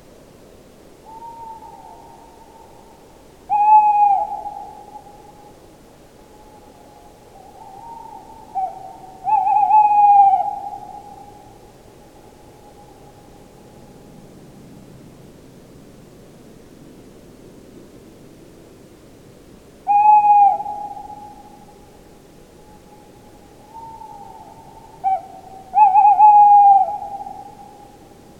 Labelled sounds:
Tawny Owl (Strix aluco)